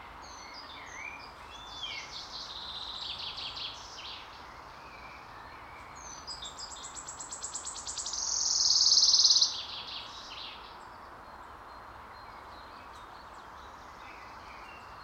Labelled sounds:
Wood Warbler (Phylloscopus sibilatrix)
- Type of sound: song